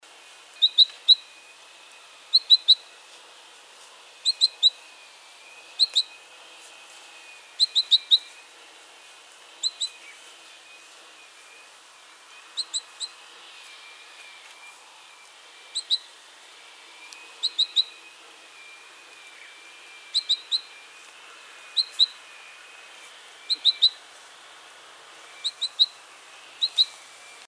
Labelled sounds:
Long-tailed Rosefinch (Carpodacus sibiricus)
- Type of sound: call
- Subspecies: sibiricus
- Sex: male
- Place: Ulaanbaatar, Bayanzurkh, Ulaanbaatar, Mongolia
- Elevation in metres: 1300
- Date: 2018-06-05 09:01